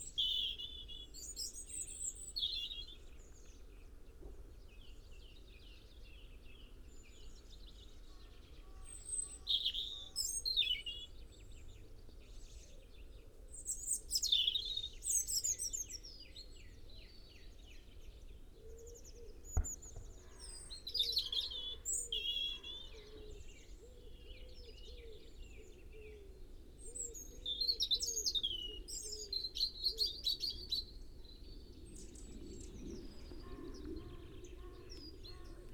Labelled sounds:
European Robin (Erithacus rubecula)
- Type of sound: song